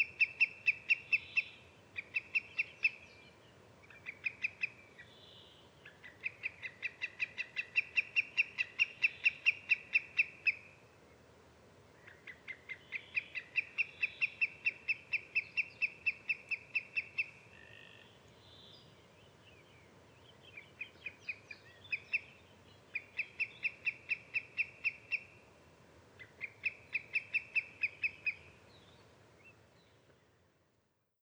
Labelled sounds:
Common Greenshank (Tringa nebularia)
- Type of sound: song